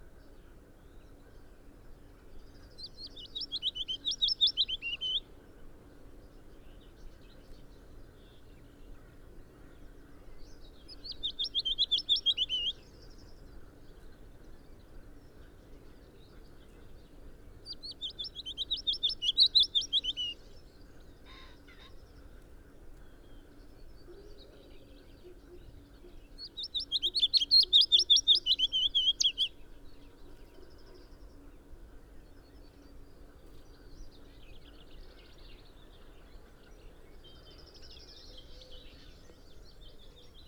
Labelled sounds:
Willow Warbler (Phylloscopus trochilus)
- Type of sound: song
- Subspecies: trochilus
- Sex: male
- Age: adult
- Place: Ryedale District, (near Weaverthorpe), North Yorkshire, England, United Kingdom
- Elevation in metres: 100
- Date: 2020-04-30 06:48